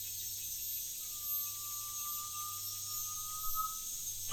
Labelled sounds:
Garnet Pitta (Erythropitta granatina)
- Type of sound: call
- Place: Jalan Mungkom, Brunei
- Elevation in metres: 50
- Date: 2019-03-24 09:30